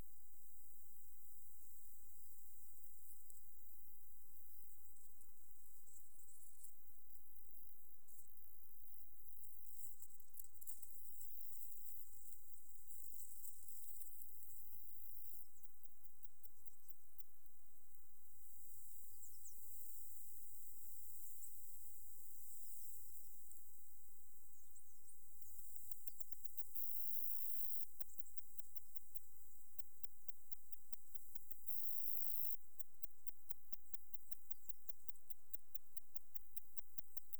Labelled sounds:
Caribbean meadow katydid (Conocephalus cinereus)
- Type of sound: calling song
- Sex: male
- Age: adult
- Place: Lesser Antilles: Bonaire, Kralendijk, Waterzuivering, S. Kaminda Lagun, Netherlands
- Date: 2022-11-25 11:41